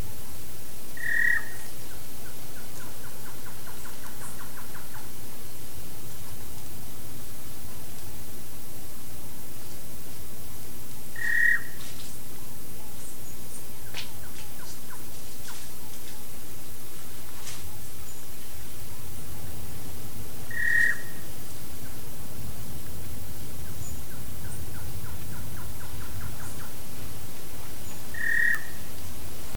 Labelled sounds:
Lesser Ground Cuckoo (Morococcyx erythropygus)
- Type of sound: song?